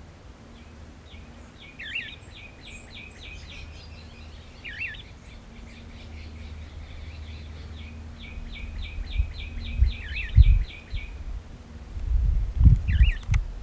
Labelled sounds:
Northern Cardinal (Cardinalis cardinalis)
- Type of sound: song